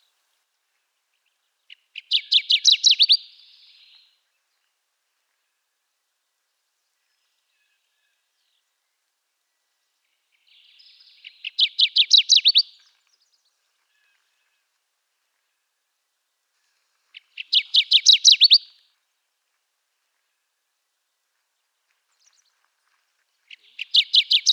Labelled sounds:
Kirtland's Warbler (Setophaga kirtlandii)
- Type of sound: song